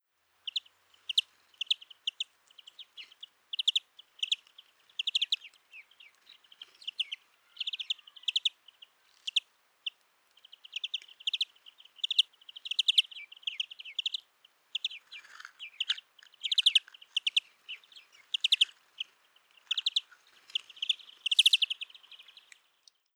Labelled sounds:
European Greenfinch (Chloris chloris)
- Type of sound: call, flight call
- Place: Tartu, Tartu City, Tartu maakond, Estonia
- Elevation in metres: 70
- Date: 2021-01-07 10:00